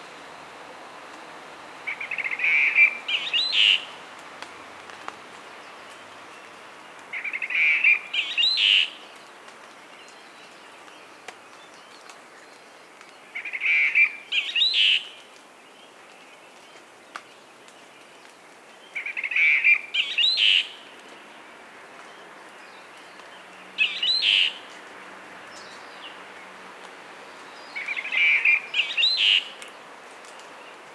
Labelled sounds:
Reunion Bulbul (Hypsipetes borbonicus)
- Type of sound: song